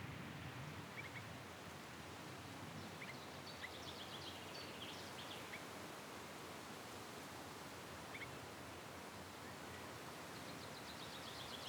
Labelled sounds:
Eurasian Blackcap (Sylvia atricapilla)